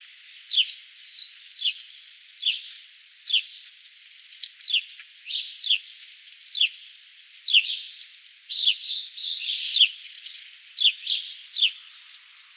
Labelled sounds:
Eurasian Blue Tit (Cyanistes caeruleus)
- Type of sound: song
- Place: Augsburg, Vogelmauer 13, Germany
- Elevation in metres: 480
- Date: 2015-04-16
- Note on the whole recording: of my backhouse to neightbours garden